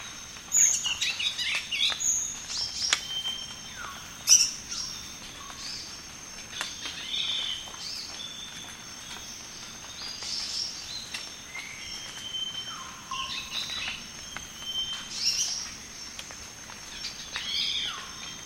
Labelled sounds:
Hairy-backed Bulbul (Tricholestes criniger)
- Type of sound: song
- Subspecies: viridis
- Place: Rainforest Discovery Center, Forest Trail, Sepilok, Sandakan, Sabah, Malaysia
- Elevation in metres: 20
- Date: 2013-08-19 08:00